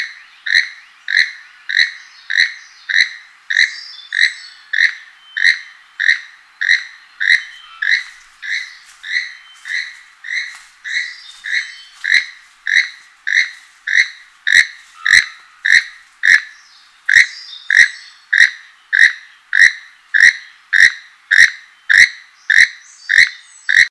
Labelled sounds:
Keel-billed Toucan (Ramphastos sulfuratus)
- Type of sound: song